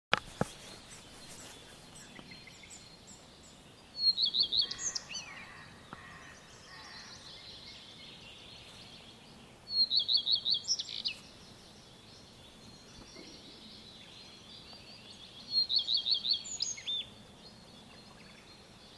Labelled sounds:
Common Redstart (Phoenicurus phoenicurus)
- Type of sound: song
- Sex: male
- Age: adult
- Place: Castricum, Castricum, Noord-Holland, Netherlands
- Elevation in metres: 10
- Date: 2011-04-17 10:00